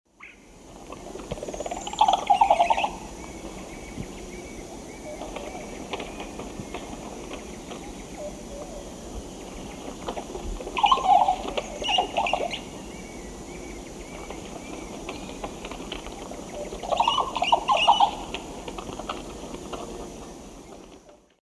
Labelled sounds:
Green Oropendola (Psarocolius viridis)
- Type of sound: call, song
- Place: Orellana: 'Maxus' road km 20, Ecuador
- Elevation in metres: 250
- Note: Moore et al. 2013: Bird Sounds of Ecuador DVD Displaying male